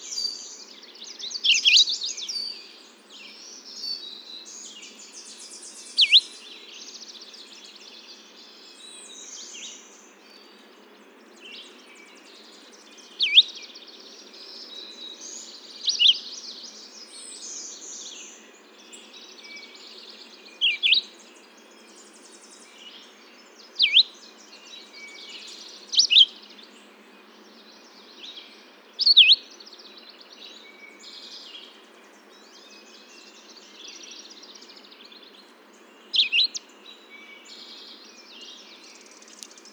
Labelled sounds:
Philadelphia Vireo (Vireo philadelphicus)